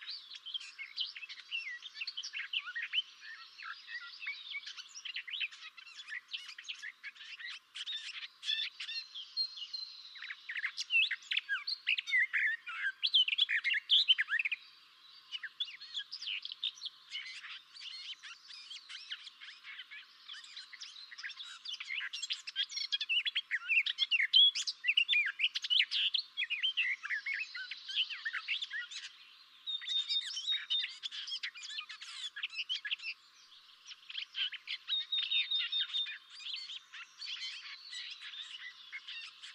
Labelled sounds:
Garden Warbler (Sylvia borin)
- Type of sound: Song